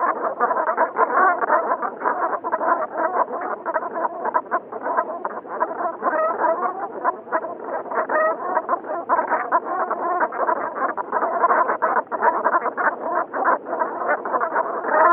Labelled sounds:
Brant Goose (Branta bernicla)